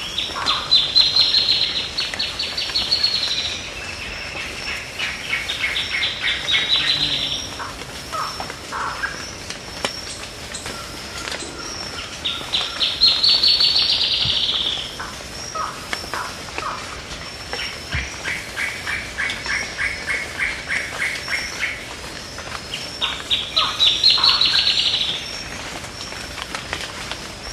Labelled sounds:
Manu Antbird (Cercomacra manu)
- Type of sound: song